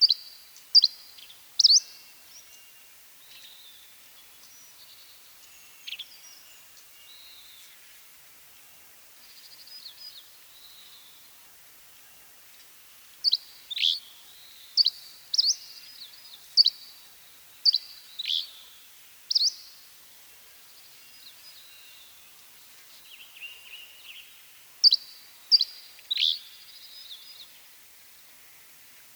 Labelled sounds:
American Dusky Flycatcher (Empidonax oberholseri)
- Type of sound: song